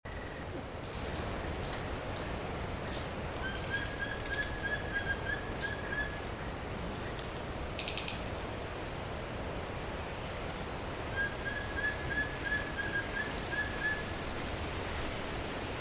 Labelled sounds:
Wing-barred Piprites (Piprites chloris)
- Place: PNN Chiribiquete, cuñaré, Colombia
- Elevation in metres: 350
- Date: 2000-01-11